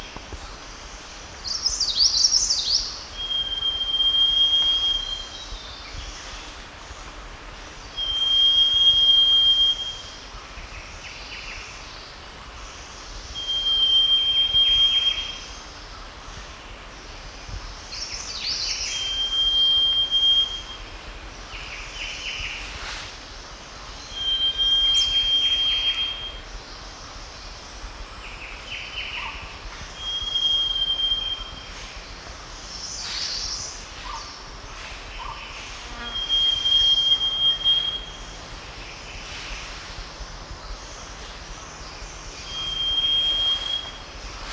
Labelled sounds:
Green Cochoa (Cochoa viridis)
- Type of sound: song
- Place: Doi Inthanon National Park, Km 34.5 Trail, Thailand
- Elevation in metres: 1600
- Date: 2020-01-19 08:30